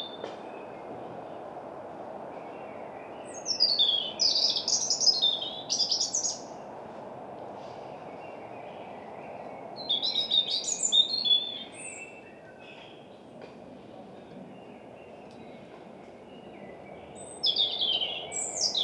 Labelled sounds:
European Robin (Erithacus rubecula)
- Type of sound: song